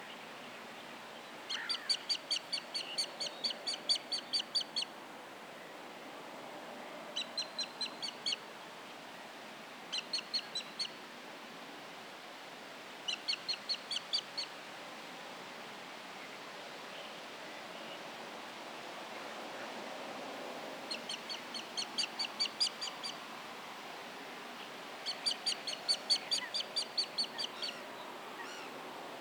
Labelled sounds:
Western Marsh Harrier (Circus aeruginosus)
- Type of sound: alarm call
- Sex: female
- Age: adult
- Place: Sorbulak canal, Kazakhstan
- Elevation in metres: 620
- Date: 2022-06-17 06:53